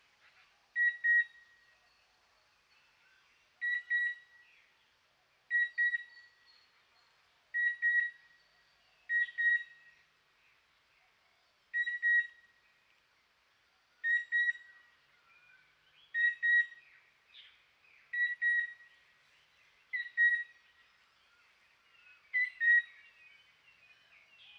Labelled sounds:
Chestnut-winged Cuckoo (Clamator coromandus)
- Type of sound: song